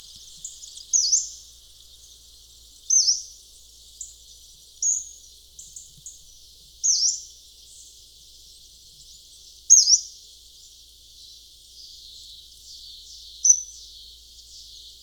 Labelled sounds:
Yellow-browed Warbler (Phylloscopus inornatus)
- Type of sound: call
- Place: Nova Siri, Provincia di Matera, Basilicata, Italy
- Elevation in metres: 10
- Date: 2016-12-12 08:30